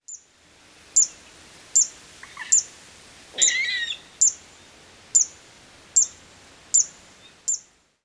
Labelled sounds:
Water Rail (Rallus aquaticus)
- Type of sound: call
- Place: Marjal dels Moros (Sagunt), Valencia, Comunidad Valenciana, Spain
- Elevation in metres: 0
- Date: 2020-06-30 11:30